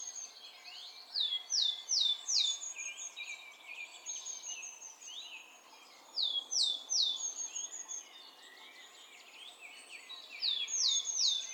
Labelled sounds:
Willow Tit (Poecile montanus)
- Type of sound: song
- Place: Arrondissement de Saint-Claude (near Longchaumois), Jura, Bourgogne-Franche-Comté, France
- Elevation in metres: 900
- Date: 2022-06-01 06:30